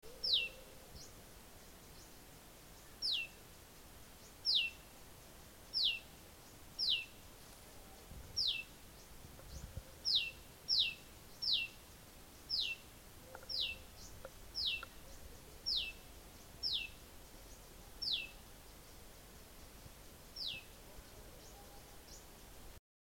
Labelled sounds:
Common Tailorbird (Orthotomus sutorius)
- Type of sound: song
- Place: Dehradun, Dehradun, Uttarakhand, India
- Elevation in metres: 600
- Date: 2013-01-11 11:00